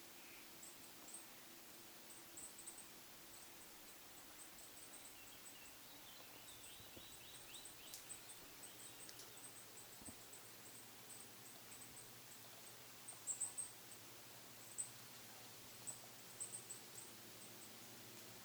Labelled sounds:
Common Firecrest (Regulus ignicapilla)
- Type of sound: call